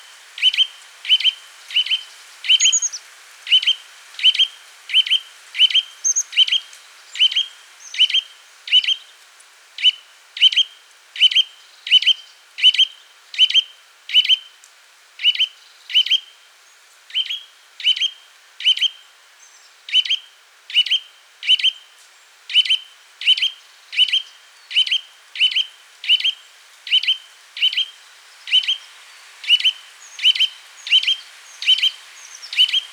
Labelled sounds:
Eurasian Nuthatch (Sitta europaea)
- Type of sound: alarm call, call
- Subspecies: europaea
- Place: Włodawa, włodawski, lubelskie, Poland
- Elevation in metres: 170
- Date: 2019-03-19 09:00